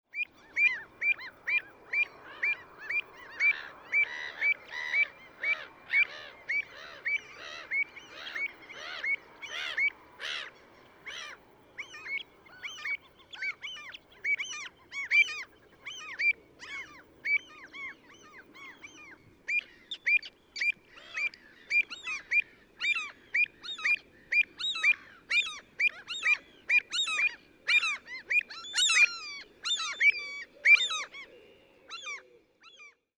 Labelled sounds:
Pied Avocet (Recurvirostra avosetta)
- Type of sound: alarm call
- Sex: female, male
- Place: Koviken Gotland, Gotlands län, Sweden
- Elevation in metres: 0
- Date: 2018-02-11 04:52